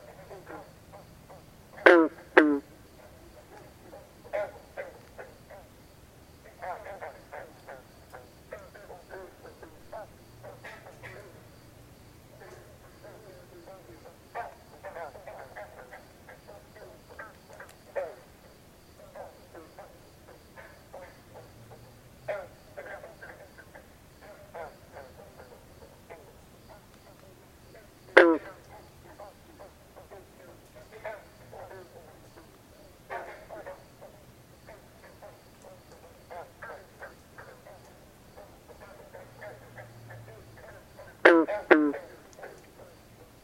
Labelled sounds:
Bronze Frog (Aquarana clamitans)
- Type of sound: advertisement call